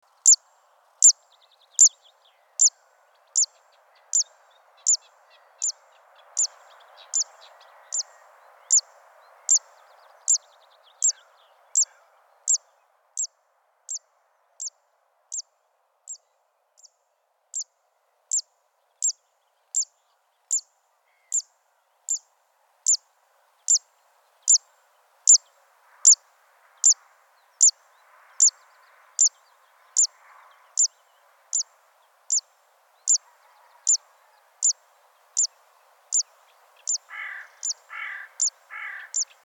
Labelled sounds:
Zitting Cisticola (Cisticola juncidis)
- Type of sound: song
- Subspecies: cisticola
- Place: Penvénan, Cotes-d'Armor, Brittany, France
- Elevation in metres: 0
- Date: 2012-07-25 08:00